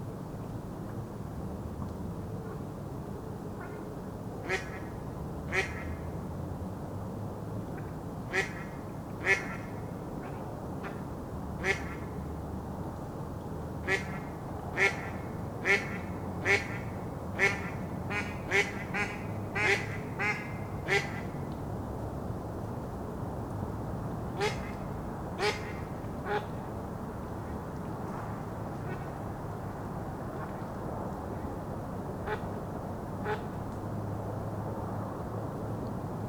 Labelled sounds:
Mallard (Anas platyrhynchos)
- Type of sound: autumn call